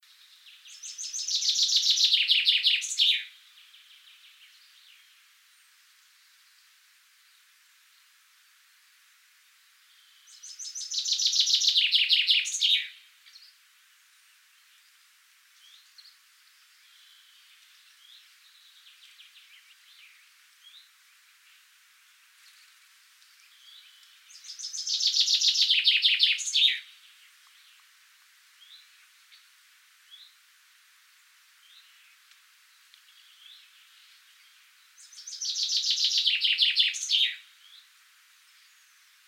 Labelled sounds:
Common Chaffinch (Fringilla coelebs)
- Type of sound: song
- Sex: male
- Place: Büllingen, Liège, Wallonie, Belgium
- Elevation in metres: 550
- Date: 2020-05-30 12:30